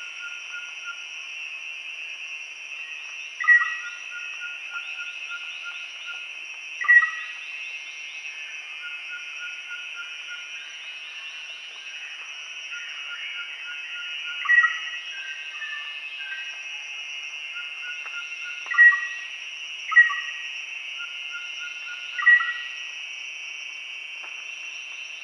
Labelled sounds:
Greater Racket-tailed Drongo (Dicrurus paradiseus)
- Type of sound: song